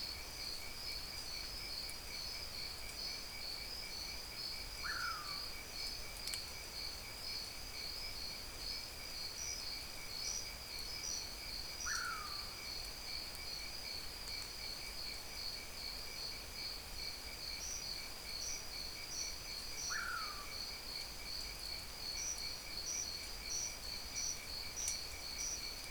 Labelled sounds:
Ocellated Poorwill (Nyctiphrynus ocellatus)
- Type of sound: song